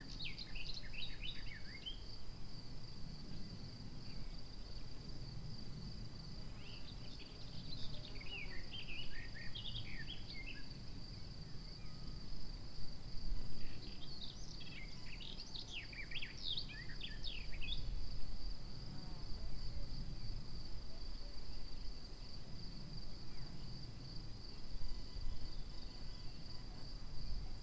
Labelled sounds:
Garden Warbler (Sylvia borin)
- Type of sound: song
- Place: Cotelo, Portugal
- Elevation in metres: 1000
- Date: 2022-06-16 07:13